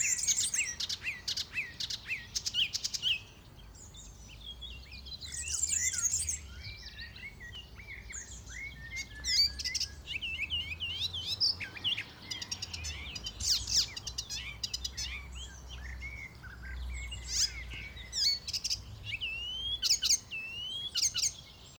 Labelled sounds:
Icterine Warbler (Hippolais icterina)
- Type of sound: song